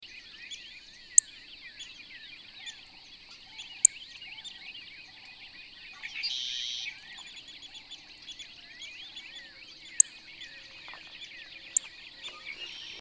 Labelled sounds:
Northern Cardinal (Cardinalis cardinalis)
- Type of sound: call
- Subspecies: floridanus
- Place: Emeralda Marsh Conservation Area, Lake Co., Florida, United States
- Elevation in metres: 20
- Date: 2012-05-22 07:40
- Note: natural vocalization; calls from a male bird perched at the edge of secondary forest